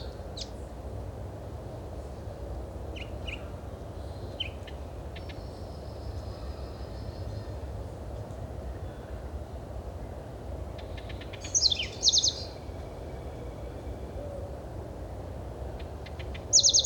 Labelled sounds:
House Wren (Troglodytes aedon)
- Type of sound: song